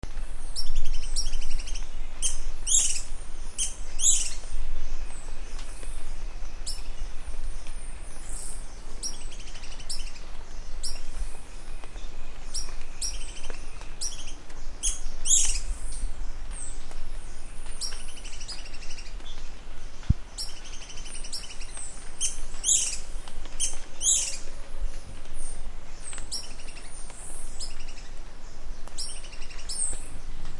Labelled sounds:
Slaty-capped Flycatcher (Leptopogon superciliaris)
- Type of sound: call
- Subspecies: superciliaris
- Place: Septimo Paraiso, Mindo, Pichincha, Ecuador
- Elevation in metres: 1600
- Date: 2008-04-05 06:30